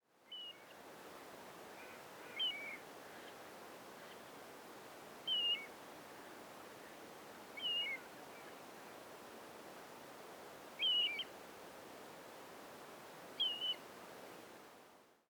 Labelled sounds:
Grey Plover (Pluvialis squatarola)
- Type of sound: flight call
- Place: Sääre, Saaremaa Parish, Saare maakond, Estonia
- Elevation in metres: 0
- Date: 2023-10-24 08:30